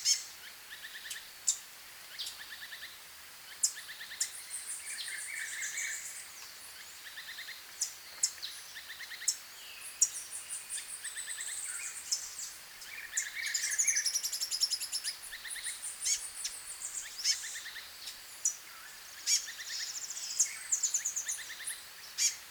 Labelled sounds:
Rufous-headed Tanager (Hemithraupis ruficapilla)